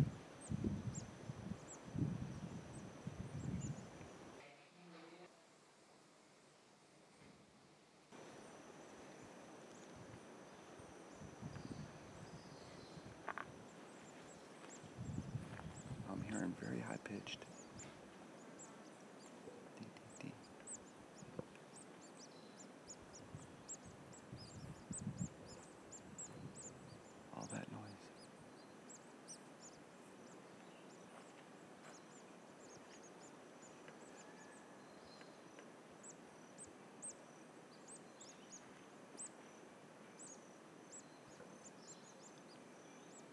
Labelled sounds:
Lesser Antillean Swift (Chaetura martinica)
- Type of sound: alarm call